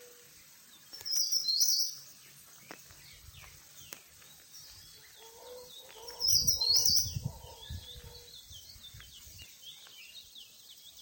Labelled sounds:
Isthmian Wren (Cantorchilus elutus)
- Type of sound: song
- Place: San Francisco Nature Reserve, Torti, Panama
- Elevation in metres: 320
- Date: 2019-07-21 07:41